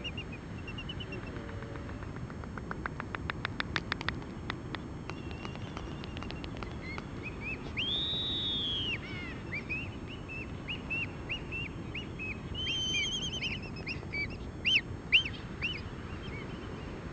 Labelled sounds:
Black-footed Albatross (Phoebastria nigripes)
- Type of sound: call